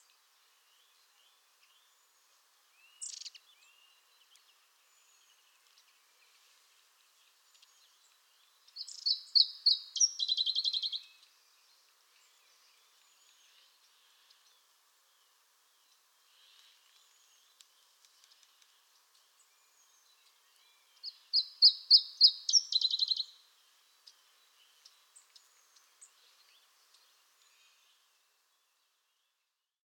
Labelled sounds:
Iberian Chiffchaff (Phylloscopus ibericus)
- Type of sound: song